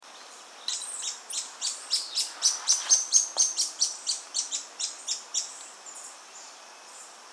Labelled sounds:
Scaly-throated Foliage-gleaner (Anabacerthia variegaticeps)
- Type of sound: call
- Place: Reserva Forestal De Fortuna, Gualaca, Chiriqui, Panama
- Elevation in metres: 1200
- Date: 2012-08-22 09:30